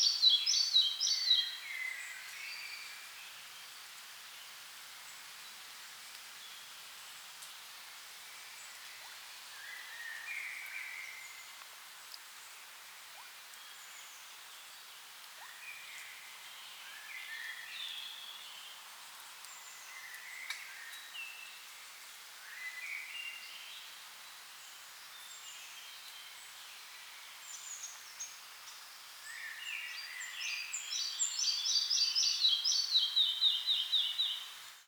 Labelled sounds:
Red-breasted Flycatcher (Ficedula parva)
- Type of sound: song